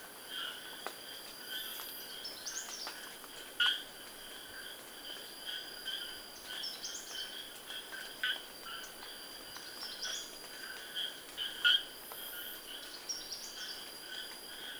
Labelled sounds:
Island Leaf Warbler (Phylloscopus poliocephalus)
- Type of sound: song